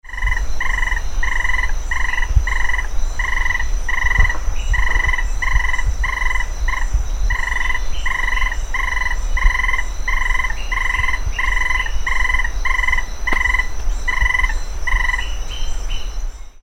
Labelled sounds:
Tatama Tapaculo (Scytalopus alvarezlopezi)
- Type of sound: song
- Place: Montezuma Peak Road, Pueblo Rico, Risaralda, W Andes - Tatama National Park, Colombia
- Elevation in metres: 1550
- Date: 2010-02-04 14:50